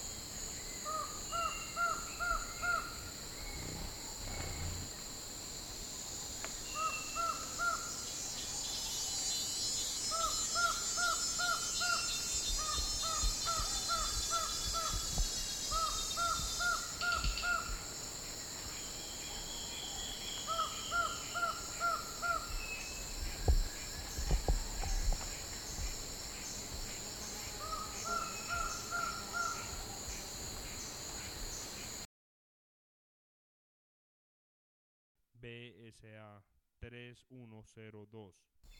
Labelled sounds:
White-shouldered Antshrike (Thamnophilus aethiops)